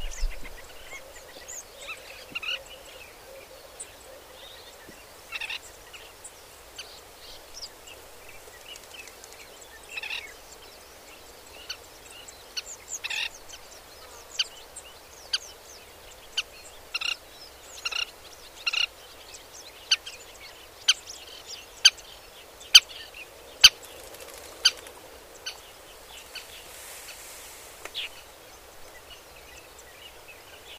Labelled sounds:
Oriental Pratincole (Glareola maldivarum)